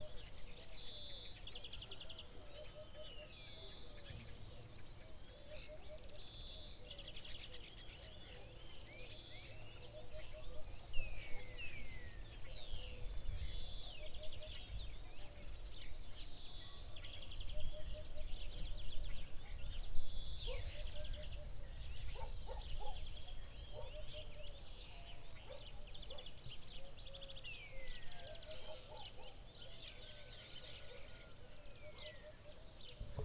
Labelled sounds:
Eurasian Hoopoe (Upupa epops)
- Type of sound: song
- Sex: male
- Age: adult
- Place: Montados de Foros da Tojeira, Portugal
- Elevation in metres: 170
- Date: 2023-03-18 07:38